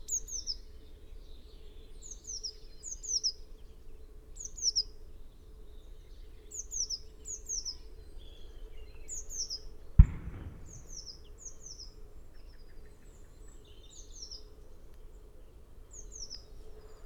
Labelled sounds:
Eurasian Blue Tit (Cyanistes caeruleus)
- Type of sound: call
- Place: Ryedale District (near West Lutton), North Yorkshire, England, United Kingdom
- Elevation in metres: 100
- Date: 2017-01-30 08:21